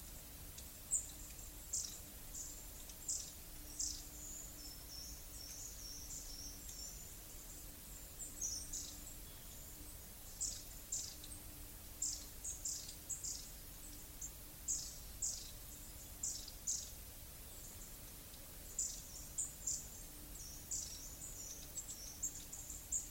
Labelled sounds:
Long-tailed Tit (Aegithalos caudatus)
- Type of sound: flight call